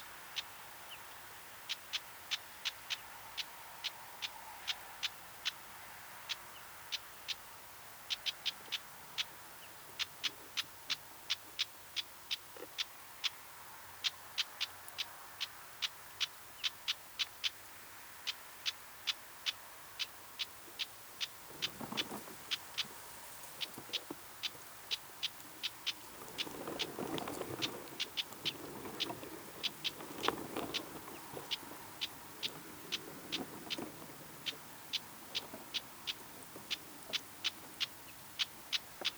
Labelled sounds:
Booted Warbler (Iduna caligata)